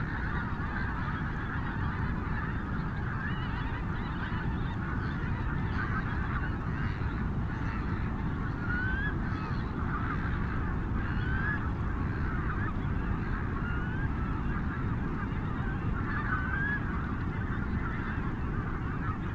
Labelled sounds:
Pink-footed Goose (Anser brachyrhynchus)